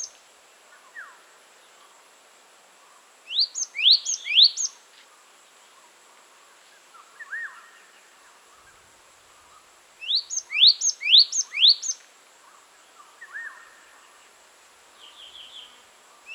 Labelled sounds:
Japanese Tit (Parus minor)
- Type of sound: song